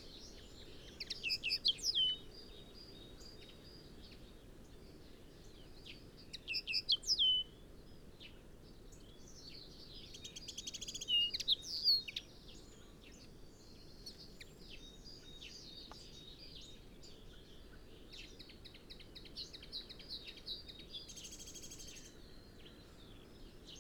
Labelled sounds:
Common Linnet (Linaria cannabina)
- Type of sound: song